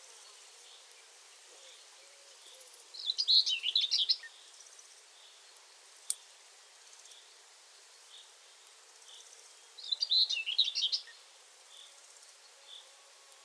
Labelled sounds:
Common Whitethroat (Curruca communis)
- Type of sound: song